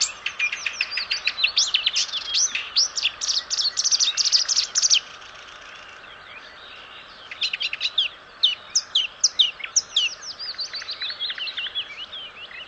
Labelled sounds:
Marsh Warbler (Acrocephalus palustris)
- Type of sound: song